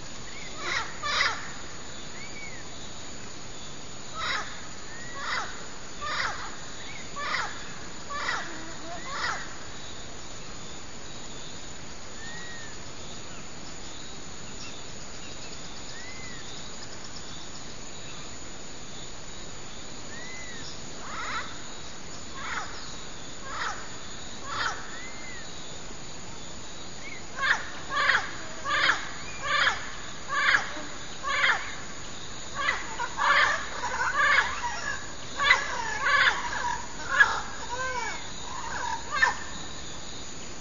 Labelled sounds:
Yellow-naped Amazon (Amazona auropalliata)
- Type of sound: song